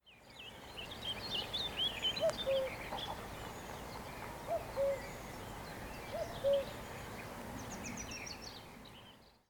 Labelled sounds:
Common Cuckoo (Cuculus canorus)
- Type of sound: song
- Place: Middleton Lakes RSPB, Staffordshire, England, United Kingdom
- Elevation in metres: 60
- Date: 2015-05-13 14:45
- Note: Started calling while recording a Cetti's Warbler. Recording modified slightly: some high-pass filtering, noise removal